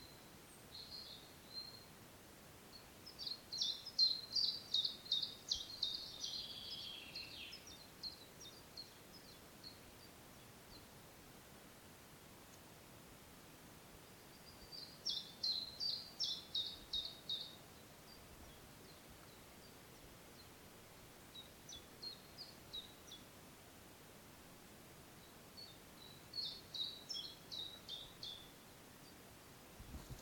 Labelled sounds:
Common Chiffchaff (Phylloscopus collybita)
- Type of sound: song